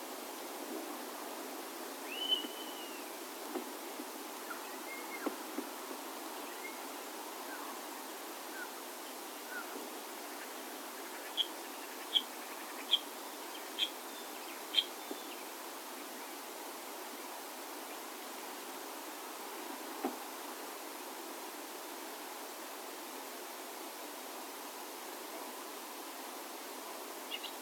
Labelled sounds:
Common Starling (Sturnus vulgaris)